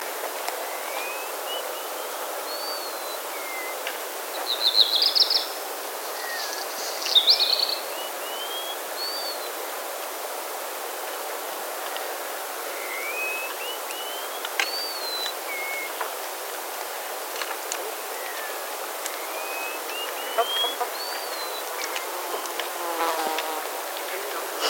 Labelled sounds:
Wallcreeper (Tichodroma muraria)
- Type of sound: song
- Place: Rüeggisberg, Seftigen, Bern, Switzerland
- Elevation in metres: 1900
- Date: 2018-05-25 10:00
- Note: Heavily amplified cut with plenty background noise, but not many recordings here on XC. The song is very infrequently heard and difficult to record